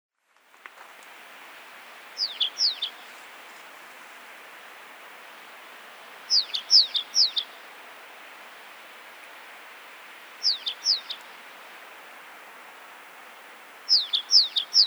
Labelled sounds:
New Zealand Pipit (Anthus novaeseelandiae)
- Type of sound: song
- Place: Tongariro National Park, Ruapehu District, Manawatu-Wanganui, New Zealand
- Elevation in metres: 1600
- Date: 2016-11-21 07:30